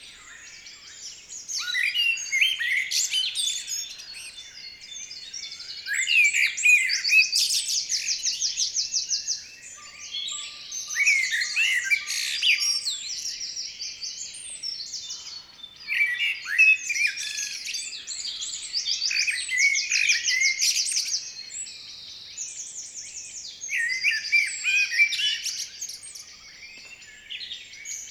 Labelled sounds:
Common Blackbird (Turdus merula)
- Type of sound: song